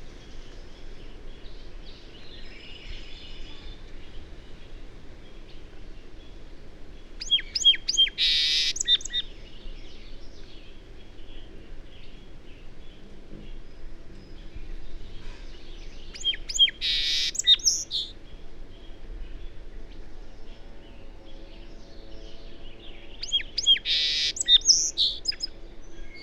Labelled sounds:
Song Sparrow (Melospiza melodia)
- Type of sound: song